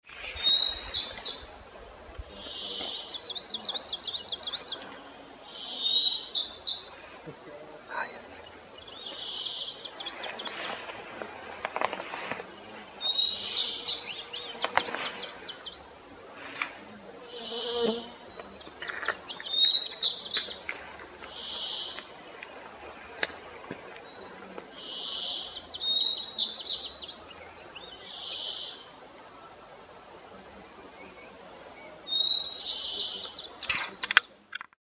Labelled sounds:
Grey Bunting (Emberiza variabilis)
- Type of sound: song
- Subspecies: musica
- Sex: male
- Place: Ust-Bolsheretsky District, Kamchatka Krai, Russian Federation
- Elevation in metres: 600
- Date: 2019-06-28 11:30
- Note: Same bird as XC489515 and XC489518. Slight variation. Singing from the crown of a tree, but not free from the top. Perhaps about 5m up